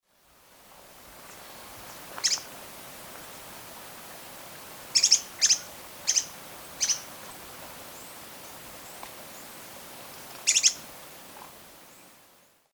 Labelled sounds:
Line-cheeked Spinetail (Cranioleuca antisiensis)
- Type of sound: call
- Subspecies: antisiensis
- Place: Loja: Bosque de Hanne, 2 km WSW Utuana, Ecuador
- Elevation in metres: 2500